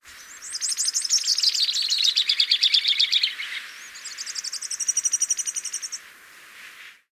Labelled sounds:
Rufous-eared Brushfinch (Atlapetes rufigenis)